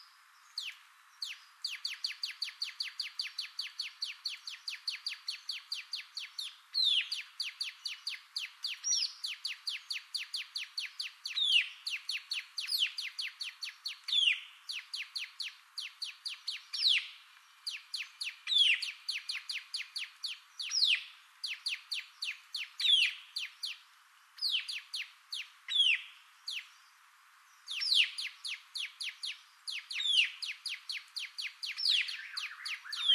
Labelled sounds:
White-capped Tanager (Sericossypha albocristata)